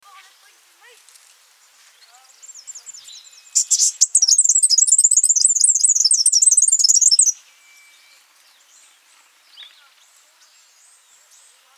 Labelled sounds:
Southern Double-collared Sunbird (Cinnyris chalybeus)
- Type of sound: song
- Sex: male
- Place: Greater Hermanus (near Stanford), Overberg District Municipality, Western Cape, South Africa
- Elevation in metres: 20
- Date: 2018-07-29 12:32
- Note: A Southern Double-collared Sunbird (one of many) singing in a residential district in Stanford